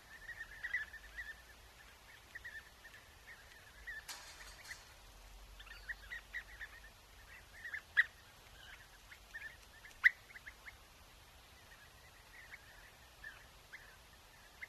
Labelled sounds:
European Bee-eater (Merops apiaster)